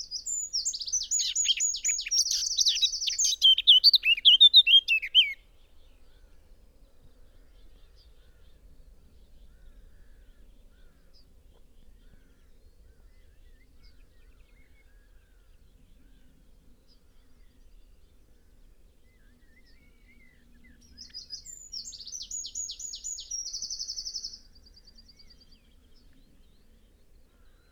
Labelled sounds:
Eurasian Blackcap (Sylvia atricapilla)
- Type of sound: song